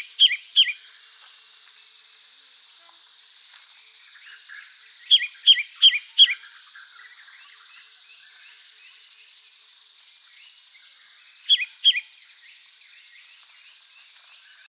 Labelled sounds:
Long-billed Forest Warbler (Artisornis moreaui)
- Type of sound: song